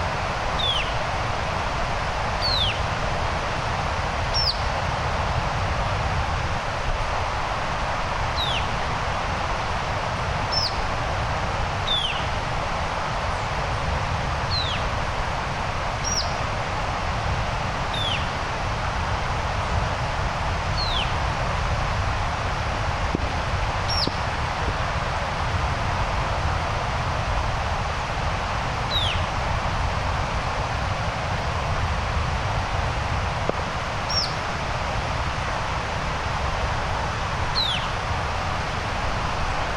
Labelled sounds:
White-capped Tanager (Sericossypha albocristata)
- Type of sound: call